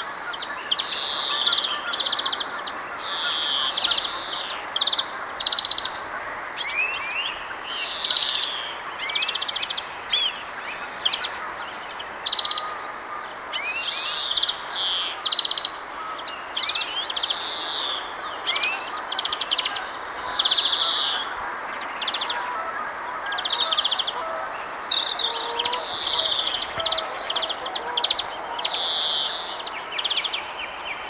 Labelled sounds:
European Greenfinch (Chloris chloris)
- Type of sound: call